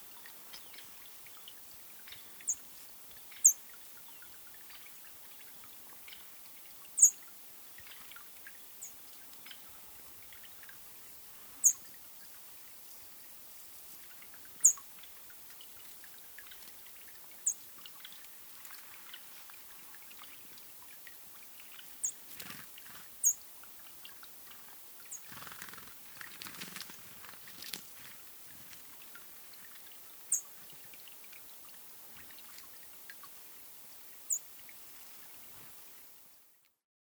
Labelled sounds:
American Tree Sparrow (Spizelloides arborea)
- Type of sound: call